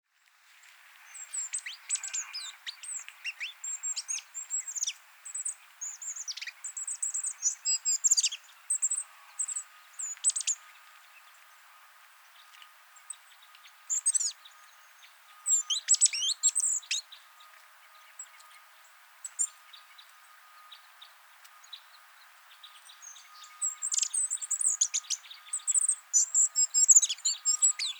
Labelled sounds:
Goldcrest (Regulus regulus)
- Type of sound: subsong
- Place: Gmina Wieczfnia Kościelna (near Cegielnia Lewicka), mławski, mazowieckie, Poland
- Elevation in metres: 160
- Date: 2014-03-05 13:30